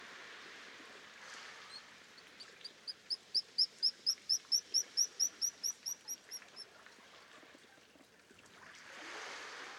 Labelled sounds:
Black Guillemot (Cepphus grylle)
- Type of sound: call
- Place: Wicklow, Wicklow, County Wicklow, Ireland
- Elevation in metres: 10
- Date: 2022-05-03 07:30